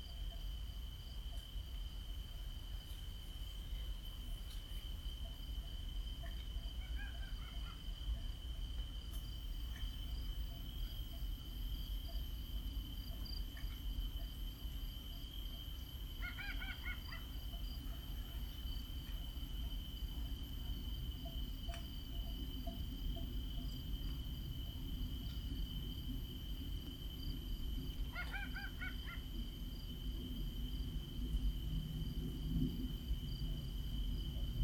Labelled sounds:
Eurasian Eagle-Owl (Bubo bubo)
- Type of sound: call